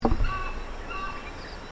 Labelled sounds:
Black-casqued Hornbill (Ceratogymna atrata)
- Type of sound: flight call
- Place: Lobeke National Park, Headquarters, Mambele, Cameroon
- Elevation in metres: 550
- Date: 2019-03-15 08:30
- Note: Another male different from XC492863, but in this case flying and calling. He perched in tjhe same tree. Recording distance was 20-30 meters